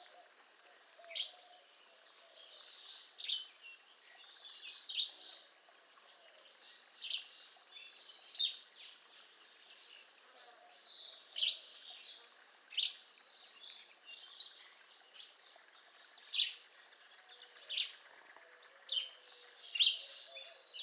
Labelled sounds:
Yellow-green Vireo (Vireo flavoviridis)
- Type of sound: song